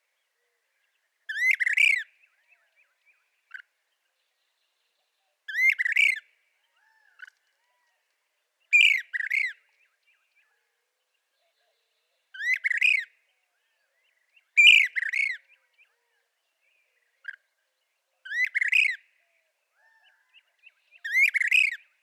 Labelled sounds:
Brown-crested Flycatcher (Myiarchus tyrannulus)
- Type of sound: dawn song